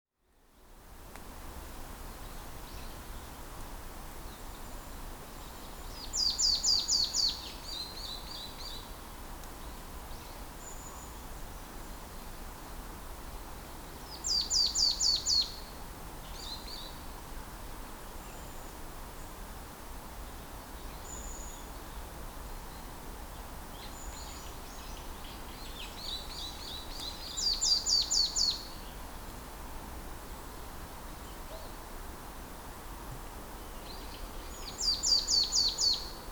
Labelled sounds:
Marsh Tit (Poecile palustris)
- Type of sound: song
- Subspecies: hellmayri
- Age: adult
- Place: Daejeon, Daejeon, South Korea
- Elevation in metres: 140
- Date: 2017-05-08 10:00